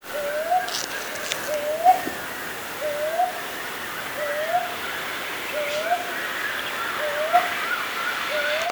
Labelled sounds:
Brown Hawk-Owl (Ninox scutulata)
- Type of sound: call, song
- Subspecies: hirsuta
- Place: Mumbai, Mumbai Suburban, Maharashtra, India
- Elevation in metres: 30
- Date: 2016-05-14 19:00